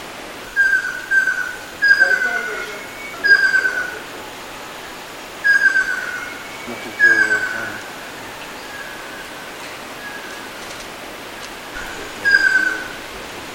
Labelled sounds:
Ruddy Kingfisher (Halcyon coromanda)
- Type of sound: call
- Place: Tangkoko Nature Reserve, Sulawesi, Indonesia
- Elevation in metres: 20
- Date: 2015-10-02 08:30